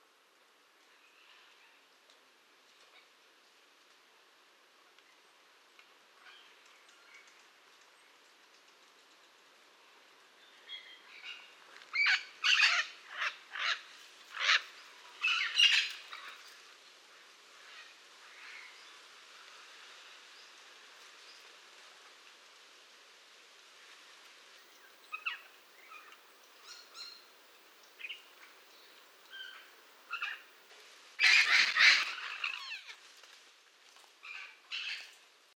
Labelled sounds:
Lilac-crowned Amazon (Amazona finschi)
- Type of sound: call